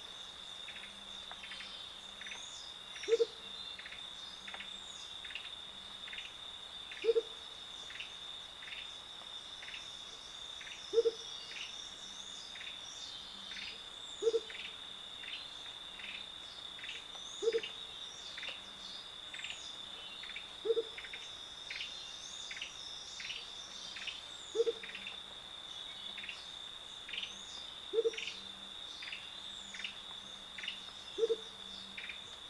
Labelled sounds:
Andean Motmot (Momotus aequatorialis)
- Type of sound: song